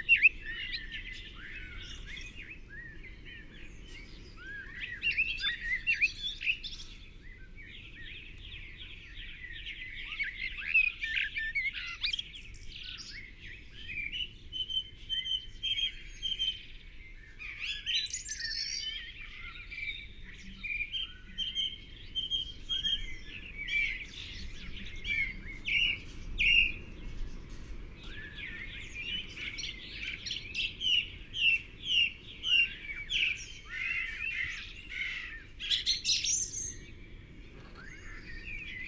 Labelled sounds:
Common Blackbird (Turdus merula)
- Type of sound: song